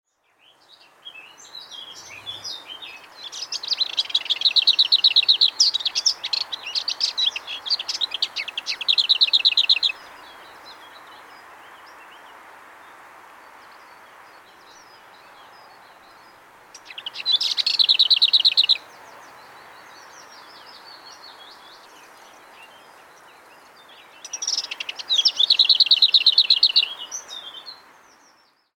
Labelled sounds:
Lesser Whitethroat (Curruca curruca)
- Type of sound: song
- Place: Wythmenerbos, Zwolle, Overijssel, Netherlands
- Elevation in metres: 0
- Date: 2012-05-06 09:00